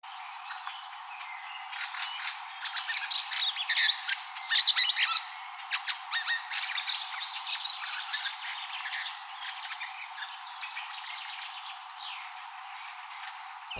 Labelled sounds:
Fieldfare (Turdus pilaris)
- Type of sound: song
- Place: Cheboksary, gorod Cheboksary, Chuvashia, Russian Federation
- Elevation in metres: 180
- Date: 2016-05-21 10:30